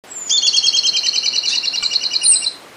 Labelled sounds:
Southern Beardless Tyrannulet (Camptostoma obsoletum)
- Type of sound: song
- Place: Porto Franco, Maranhão Ecopousada Brasil, Brazil
- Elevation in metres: 280
- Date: 2018-07-16 7:59